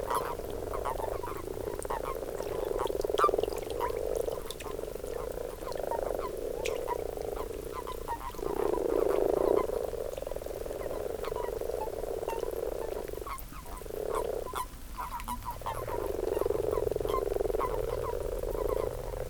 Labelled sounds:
Common Frog (Rana temporaria)
- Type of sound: advertisement call